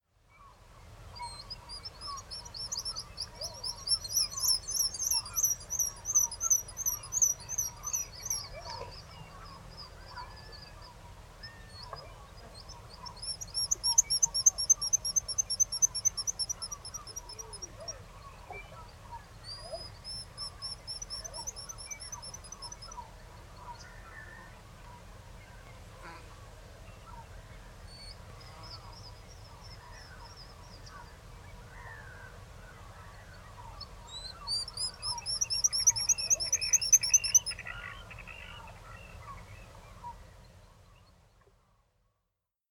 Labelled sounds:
Black Guillemot (Cepphus grylle)
- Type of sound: song
- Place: Lövöbådan, Västerbottens län, Sweden
- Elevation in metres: 0
- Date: 2019-05-20 04:30